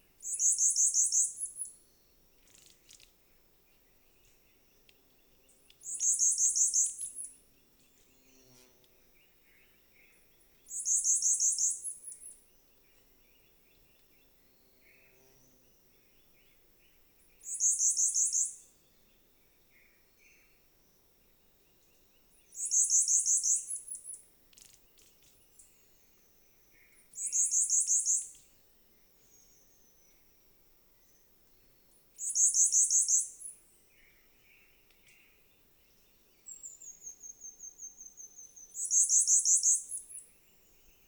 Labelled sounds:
Temminck's Seedeater (Sporophila falcirostris)
- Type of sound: song